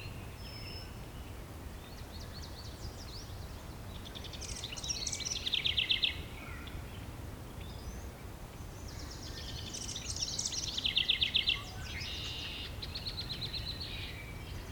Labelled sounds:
House Wren (Troglodytes aedon)
- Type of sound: song